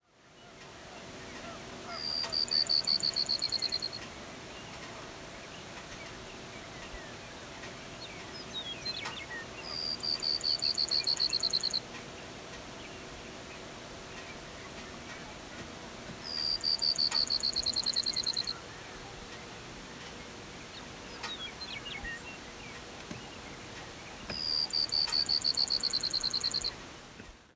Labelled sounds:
Brewer's Sparrow (Spizella breweri)
- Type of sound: song
- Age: adult
- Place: Arapaho NWR Auto Tour, Jackson Cty, Colorado, United States
- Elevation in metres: 2500
- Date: 2020-05-04 8:07
- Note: natural vocalization from sage brush